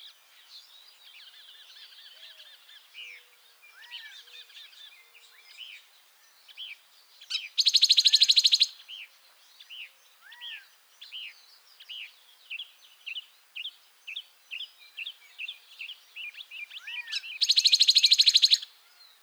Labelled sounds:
Canyon Towhee (Melozone fusca)
- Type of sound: song